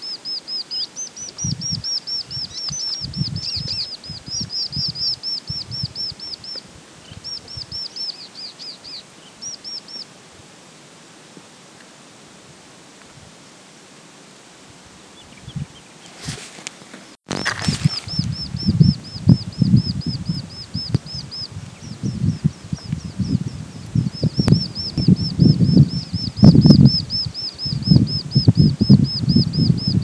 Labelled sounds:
Rufous-eared Warbler (Malcorus pectoralis)
- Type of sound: call
- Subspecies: pectoralis
- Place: Bo-Karoo, Northern Cape, South Africa
- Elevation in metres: 1200
- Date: 2014-09-19 13:10